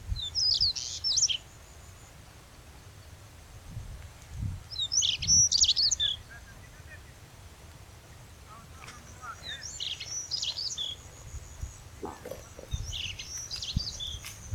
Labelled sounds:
White-tailed Stonechat (Saxicola leucurus)
- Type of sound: call, song
- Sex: male
- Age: adult
- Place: Panchanandapur IBA, Malda, West Bengal, India
- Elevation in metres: 30
- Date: 2021-01-04 11:41